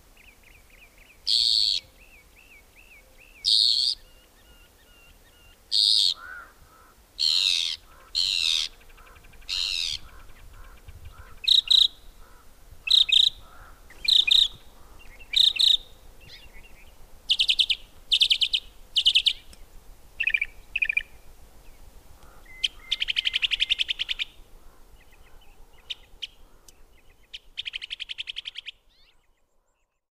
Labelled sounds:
Northern Mockingbird (Mimus polyglottos)
- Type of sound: song